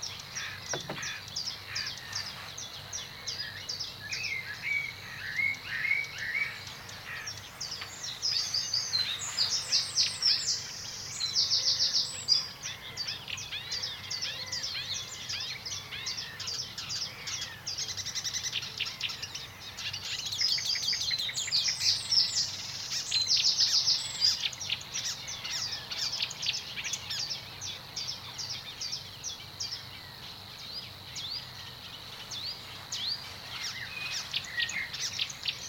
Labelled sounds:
Savi's Warbler (Locustella luscinioides)
- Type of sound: song